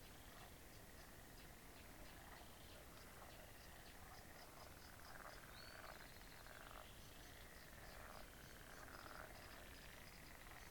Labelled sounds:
Baillon's Crake (Zapornia pusilla)
- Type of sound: song